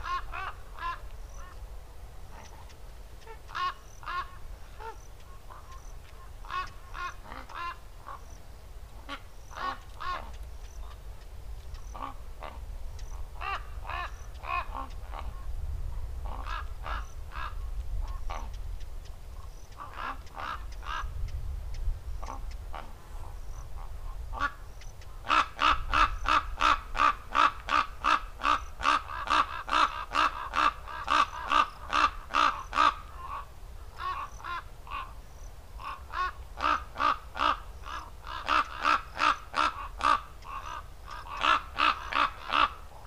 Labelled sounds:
Northern Raven (Corvus corax)